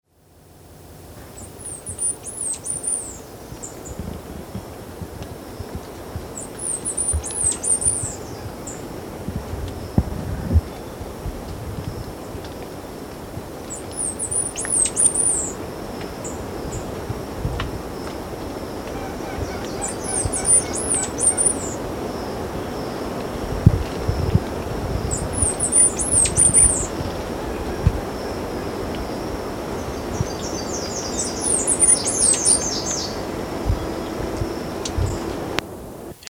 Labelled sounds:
Chestnut-capped Brushfinch (Arremon brunneinucha)
- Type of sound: song
- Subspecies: frontalis
- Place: Carchi: Chilma, Ecuador
- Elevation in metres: 1875
- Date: 2002-02-06 09:00